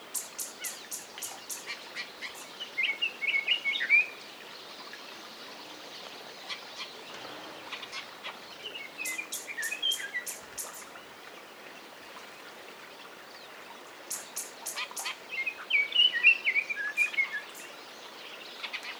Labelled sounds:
Scott's Oriole (Icterus parisorum)